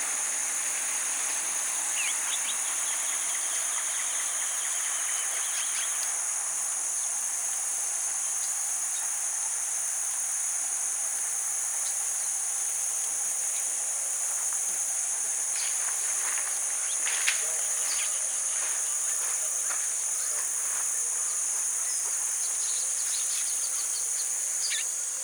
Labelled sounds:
Black-billed Seed Finch (Sporophila atrirostris)
- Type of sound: call